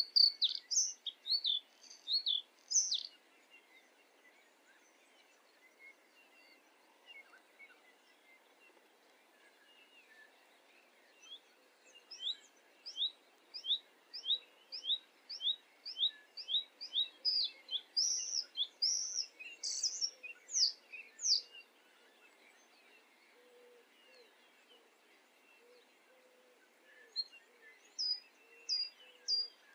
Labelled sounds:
Bluethroat (Luscinia svecica)
- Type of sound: song